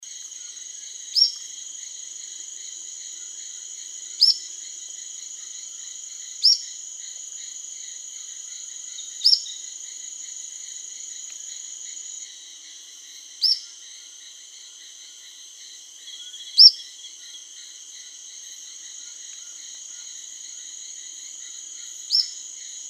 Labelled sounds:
Olive-faced Flatbill (Tolmomyias viridiceps)
- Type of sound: call
- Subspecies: viridiceps
- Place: Allpahuayo-Mishana Reserve, Loreto, Peru
- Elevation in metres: 250
- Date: 2009-12-27 12:00